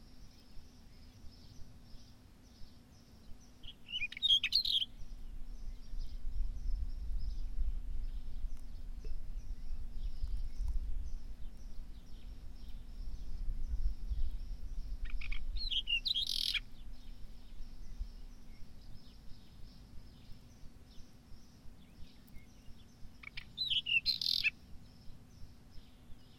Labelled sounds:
Black Wheatear (Oenanthe leucura)
- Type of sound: song